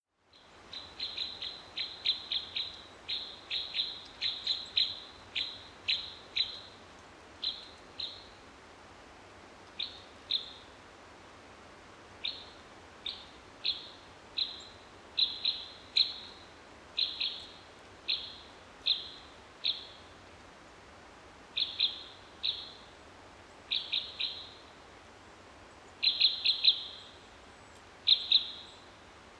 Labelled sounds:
Red Crossbill (Loxia curvirostra)
- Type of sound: flight call
- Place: Stor-Bränntjärnmyran, Vindeln Municipality, Västerbottens län, Sweden
- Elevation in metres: 220
- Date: 2021-09-28 10:00